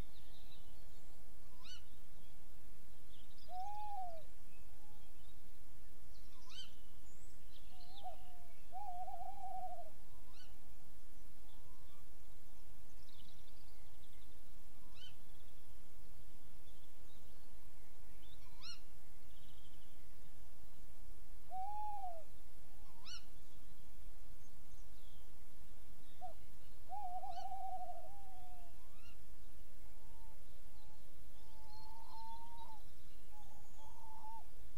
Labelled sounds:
Tawny Owl (Strix aluco)
- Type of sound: call